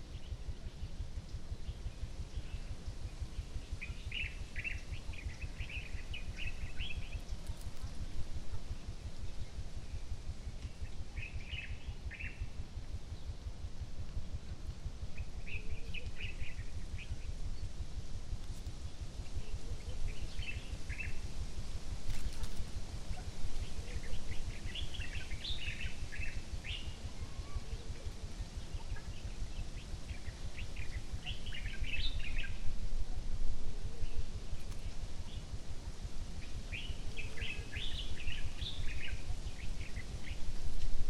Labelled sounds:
Common Bulbul (Pycnonotus barbatus)
- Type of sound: song